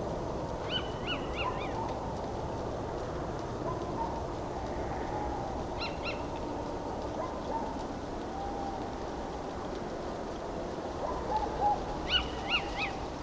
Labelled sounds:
Long-tailed Jaeger (Stercorarius longicaudus)
- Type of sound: nocturnal flight call